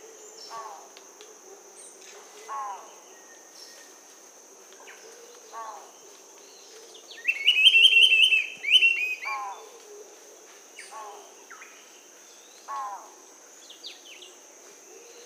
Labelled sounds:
Bright-rumped Attila (Attila spadiceus)
- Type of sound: song